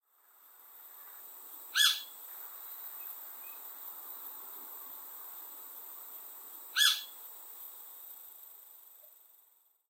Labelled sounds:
Hooded Pitta (Pitta sordida)
- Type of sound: call
- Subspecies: mulleri
- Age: juvenile
- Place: Tun Fuad Stephens Park, Sabah, Malaysia
- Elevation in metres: 20
- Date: 2023-10-29 12:00